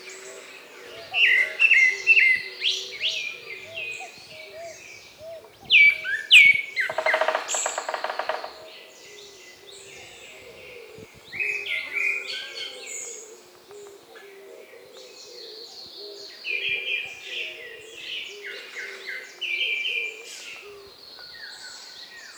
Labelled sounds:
White-backed Woodpecker (Dendrocopos leucotos)
- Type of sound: drumming
- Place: Gunsan, Jeollabuk-do, South Korea
- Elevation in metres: 30
- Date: 2021-06-10 05:30